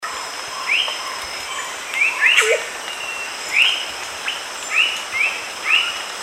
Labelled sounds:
Green-billed Coucal (Centropus chlororhynchos)
- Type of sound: call
- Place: Kudawa area, Sri Lanka
- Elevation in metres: 150
- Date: 2007-03-03 07:00